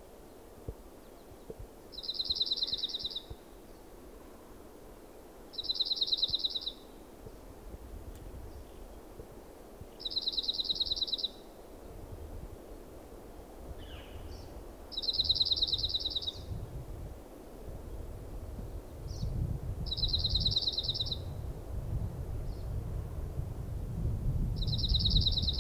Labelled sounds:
Dark-eyed Junco (Junco hyemalis)
- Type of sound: song